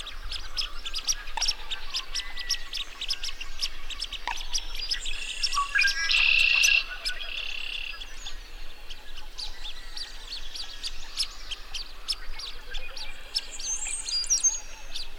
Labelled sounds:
Blåvingeand (Anas discors)
- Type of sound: call